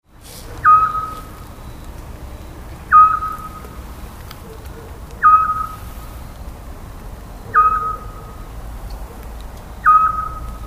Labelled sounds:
Eurasian Scops Owl (Otus scops)
- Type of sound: song
- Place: Rende (near Santo Stefano), Provincia di Cosenza, Calabria, Italy
- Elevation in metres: 320
- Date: 2017-04-16 21:32